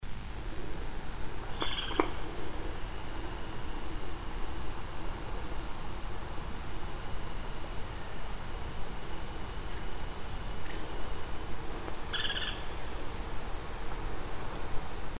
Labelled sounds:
Crimson-mantled Woodpecker (Colaptes rivolii)
- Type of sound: call
- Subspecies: quindiuna
- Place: Juntas, Municipio de Ibague, Tolima, Colombia
- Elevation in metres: 2300
- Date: 2000-07-28 09:33